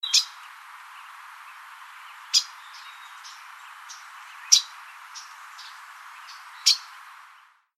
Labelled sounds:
Grey-and-gold Warbler (Myiothlypis fraseri)
- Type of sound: call
- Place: Rumi Wilco, Vilcabamba, Loja, Ecuador
- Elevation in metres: 1500
- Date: 2014-12-10 09:30